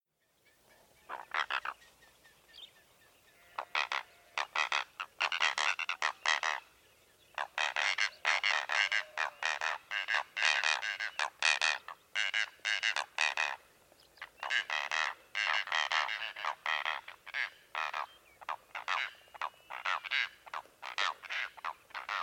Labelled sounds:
Blue Korhaan (Eupodotis caerulescens)
- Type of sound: call, song
- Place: Karoo Gariep Nature Reserve, Hanover, Northern Cape, South Africa
- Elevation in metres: 1300
- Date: 2018-11-09 06:30
- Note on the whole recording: A family group of five korhaans flushed from a mix of dry grass- and karoo veld flies away, uttering their raucous knock-me-down, knock-me-down calls. The wing beats are audible from the start of the recording until about 0:07. The group lands about 100 metres away, still calling. Soon afterwards, a neighbouring territorial group of four Blue Korhaans starts calling while walking quickly towards the birds that have just landed. The ensuing vocal interactions continues, with the two groups eventually only metres apart, until 2:33, when the groups stop calling, move away slightly from each other and continue with their normal activities. Distant calls of other groups of Blue Korhaans can be heard until the end of the recording. The recording was modified slightly, using high pass filtering only